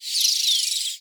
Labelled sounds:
Buff-winged Cinclodes (Cinclodes fuscus)
- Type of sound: flight call
- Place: Tranque La Cadellada, Batuco, Región Metropolitana, Chile
- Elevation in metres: 500
- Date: 2019-05-18 09:30